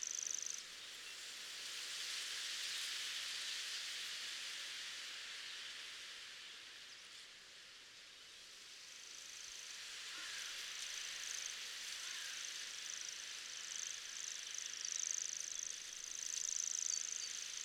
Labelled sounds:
Common Grasshopper Warbler (Locustella naevia)
- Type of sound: song